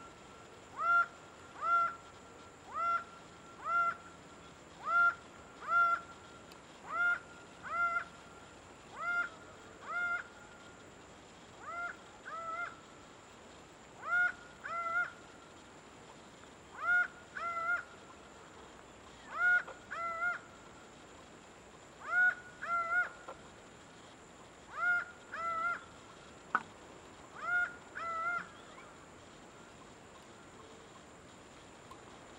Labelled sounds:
Laughing Falcon (Herpetotheres cachinnans)